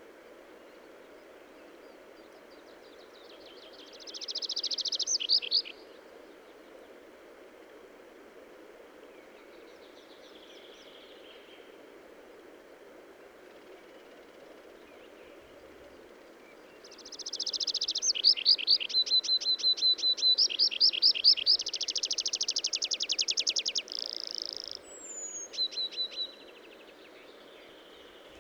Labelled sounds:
Tree Pipit (Anthus trivialis)
- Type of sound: song